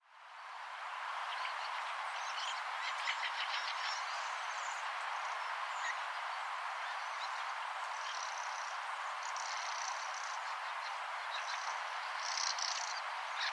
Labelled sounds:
Mistle Thrush (Turdus viscivorus)
- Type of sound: flight call
- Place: Robertsfors Ö, Robertsfors Municipality, Västerbottens län, Sweden
- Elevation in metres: 0
- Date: 2019-09-30 07:30
- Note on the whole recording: Diurnally migrating flock with other species